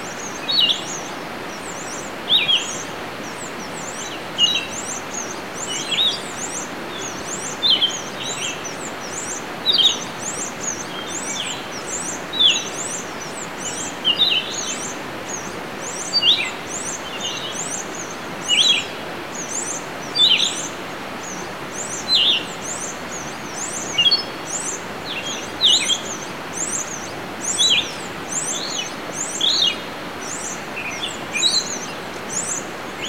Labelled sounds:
Andean Solitaire (Myadestes ralloides)
- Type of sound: song